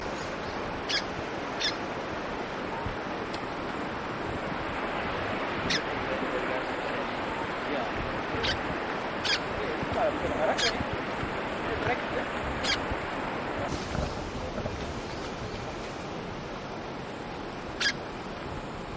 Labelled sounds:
Dimorphic Fantail (Rhipidura brachyrhyncha)
- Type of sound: song
- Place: Tembagapura, Freeport, Papua, Indonesia
- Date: 2002-04-16 11:55